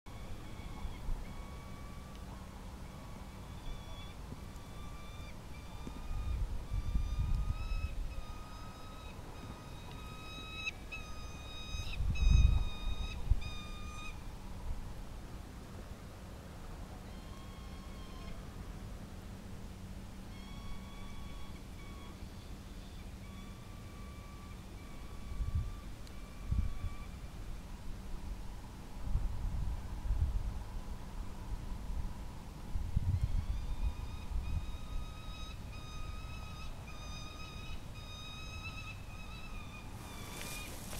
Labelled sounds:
Peregrine Falcon (Falco peregrinus)
- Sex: female, male
- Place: Parco Regionale Campo dei Fiori (near Varese), Varese, Lombardy, Italy
- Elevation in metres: 800
- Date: 2016-02-26 16:00